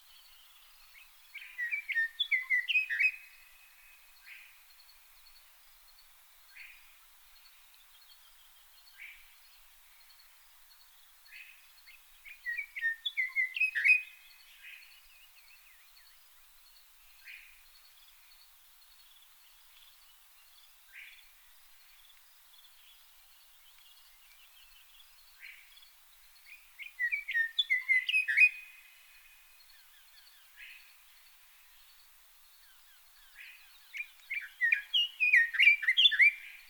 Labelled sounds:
Scott's Oriole (Icterus parisorum)
- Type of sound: song
- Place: Cave Creek, Chiricahua Mountains, Cochise County, Arizona, United States
- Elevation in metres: 1550
- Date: 2007-07-07 05:45